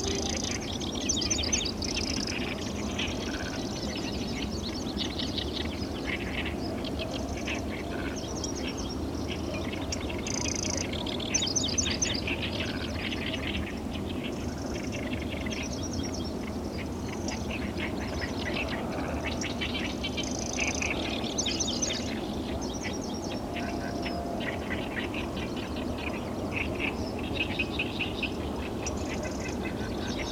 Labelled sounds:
Pallas's Grasshopper Warbler (Helopsaltes certhiola)
- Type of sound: song